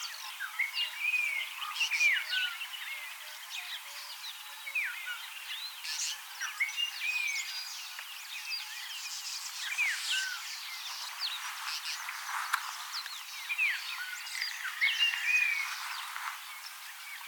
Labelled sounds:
Black-crowned Tchagra (Tchagra senegalus)
- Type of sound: song
- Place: Karatu, Arusha Region, Tanzania
- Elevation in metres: 1500
- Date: 2018-06-10 08:00
- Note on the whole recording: In the garden of Bashay Rift Lodge. Unidentified Tchagra (senegalus or australis) seen at the time of recording. ID certainty 90%